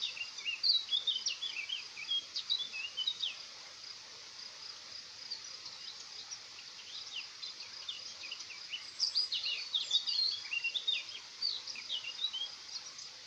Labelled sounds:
Eurasian Blackcap (Sylvia atricapilla)
- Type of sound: song